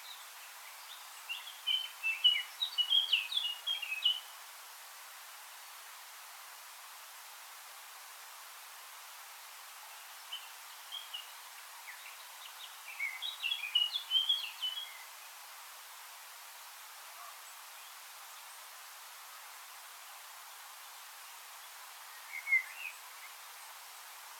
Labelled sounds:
Eurasian Blackcap (Sylvia atricapilla)
- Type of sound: song